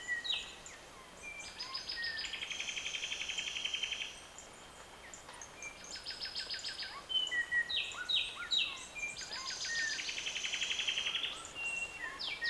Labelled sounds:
Sepia-brown Wren (Cinnycerthia olivascens)
- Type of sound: song